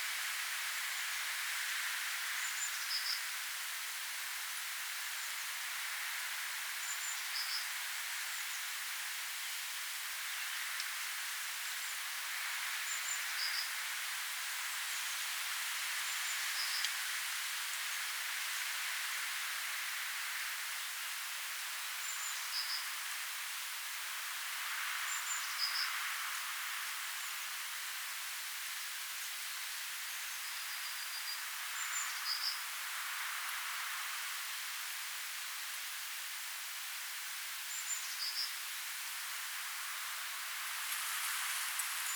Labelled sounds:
Eurasian Blue Tit (Cyanistes caeruleus)
- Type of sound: song